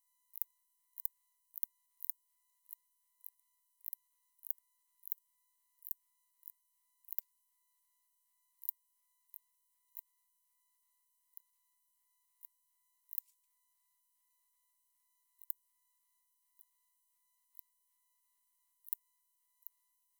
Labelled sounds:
Mediterranean Katydid (Phaneroptera nana)